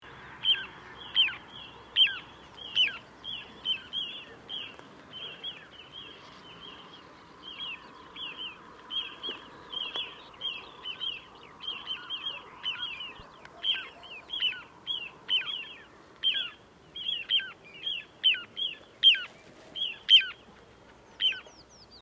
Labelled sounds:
Little Ringed Plover (Charadrius dubius)
- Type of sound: call
- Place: Velke Vrbno, Northern Moravia, Czech Republic
- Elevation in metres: 800
- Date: 2008-06-16 17:17
- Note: In a breeding locality